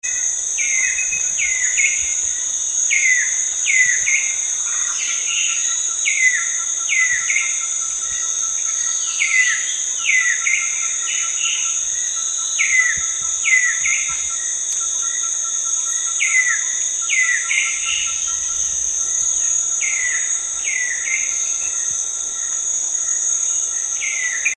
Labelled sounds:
African Emerald Cuckoo (Chrysococcyx cupreus)
- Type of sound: song
- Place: Korup National Park, Cameroon
- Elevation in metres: 100
- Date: 2012-03-29
- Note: Singing from the canopy